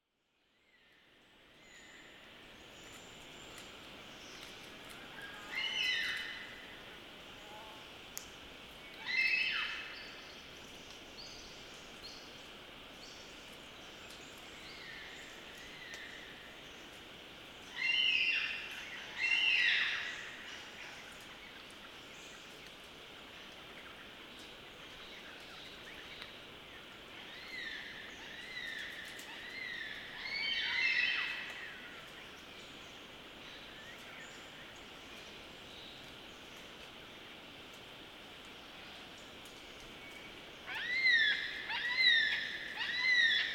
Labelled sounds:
Yellow-tailed Black Cockatoo (Zanda funerea)
- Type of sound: flight call
- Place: Jervis Bay National Park, New South Wales, Australia
- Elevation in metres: 100
- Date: 2013-08-16 08:00